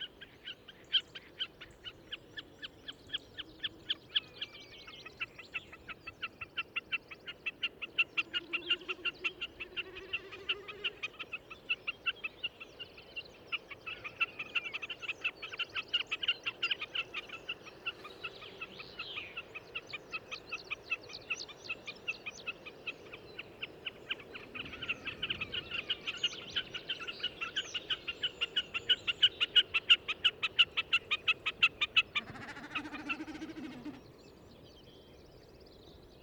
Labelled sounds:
Common Snipe (Gallinago gallinago)